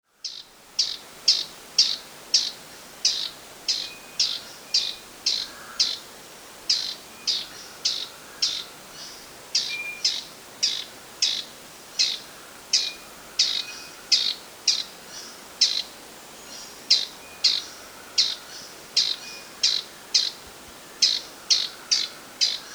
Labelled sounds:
Sunda Bush Warbler (Horornis vulcanius)
- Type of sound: call
- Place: Mount Kinabalu, Sabah, Borneo, Malaysia
- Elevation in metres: 1700